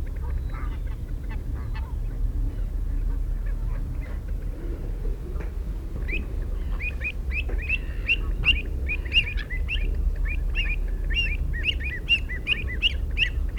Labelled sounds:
Pied Avocet (Recurvirostra avosetta)
- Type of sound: call